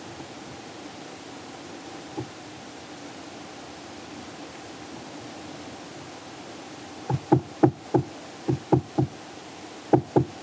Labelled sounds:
Black Woodpecker (Dryocopus martius)
- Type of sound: drumming